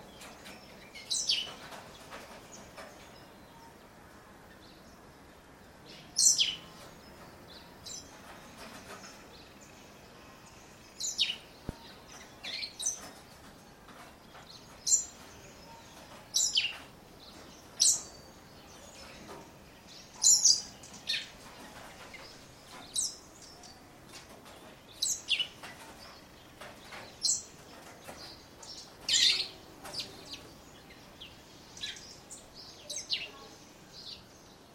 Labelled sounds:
Kenya Sparrow (Passer rufocinctus)